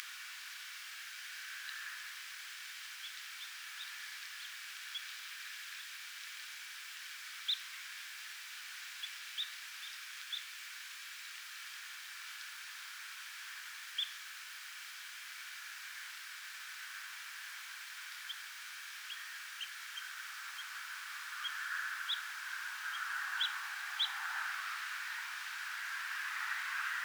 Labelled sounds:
Black-winged Stilt (Himantopus himantopus)
- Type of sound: flight call, nocturnal flight call
- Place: Aljarafe (near Sanlúcar la Mayor), Sevilla, Andalucía, Spain
- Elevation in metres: 140
- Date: 2023-10-05 01:10
- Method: in the hand